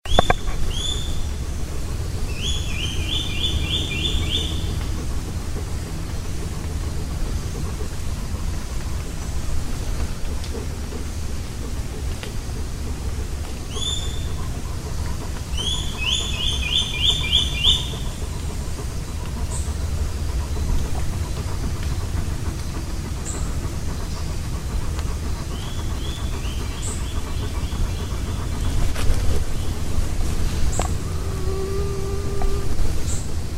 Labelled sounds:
Grey-bellied Hawk (Accipiter poliogaster)
- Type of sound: song
- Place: Miracatu, São Paulo, Brazil
- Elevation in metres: 40
- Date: 2011-04-14 07:30
- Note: An individual singing by the river, and at 25 seconds a more distant reponse apparently from its mate. First registered recording in Brazil, identification by Bruno Lima